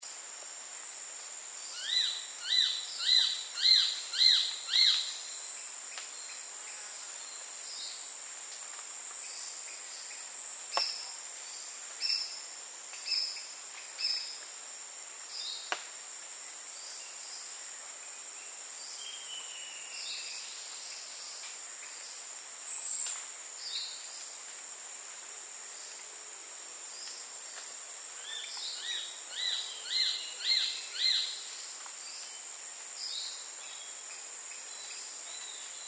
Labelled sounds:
Roadside Hawk (Rupornis magnirostris)
- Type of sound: call
- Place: Zuid-Para, Para, Suriname
- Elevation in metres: 20
- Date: 2017-11-11 10:52